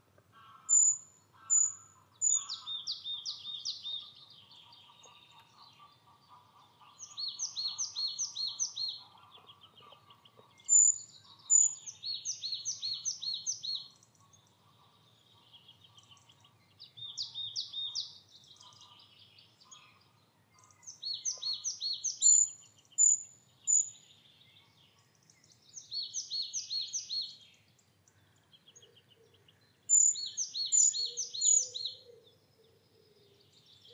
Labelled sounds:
Eurasian Treecreeper (Certhia familiaris)
- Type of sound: call
- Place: Oder-Spree (near Spreenhagen), Brandenburg, Germany
- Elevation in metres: 40
- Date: 2021-04-18 05:54